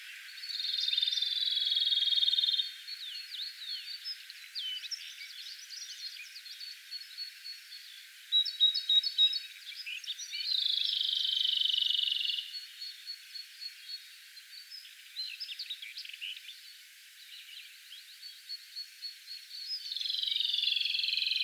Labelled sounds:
Rufous-tailed Robin (Larvivora sibilans)
- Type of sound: song
- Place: Selengisk, 4.5km west at River bend along road M55, towards Ulan-Ude, Russian Federation
- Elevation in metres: 470
- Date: 2018-06-03 06:22